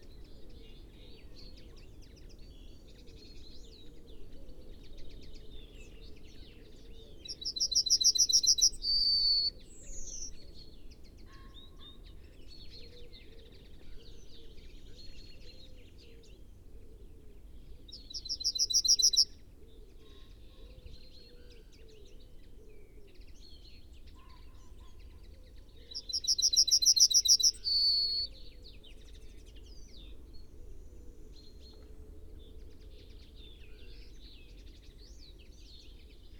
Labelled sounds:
Yellowhammer (Emberiza citrinella)
- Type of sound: song